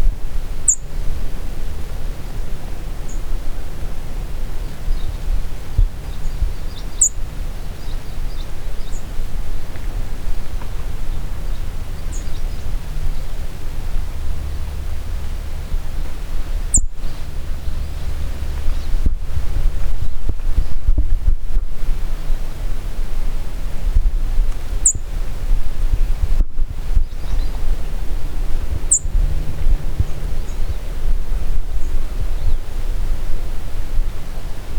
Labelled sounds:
American Tree Sparrow (Spizelloides arborea)
- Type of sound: call